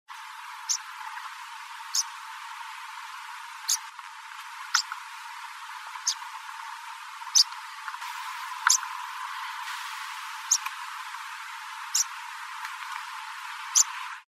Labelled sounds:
Correndera Pipit (Anthus correndera)
- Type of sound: call
- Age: adult
- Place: Pichilemu, Cardenal Caro, O'Higgins, Chile
- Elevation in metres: 10
- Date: 2019-07-23 12:30